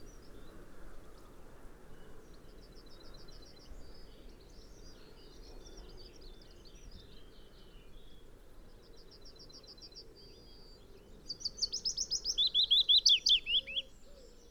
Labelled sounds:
Willow Warbler (Phylloscopus trochilus)
- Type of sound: song